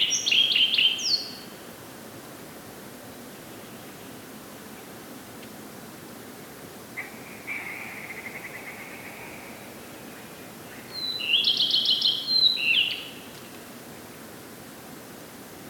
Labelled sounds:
Common Redstart (Phoenicurus phoenicurus)
- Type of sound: song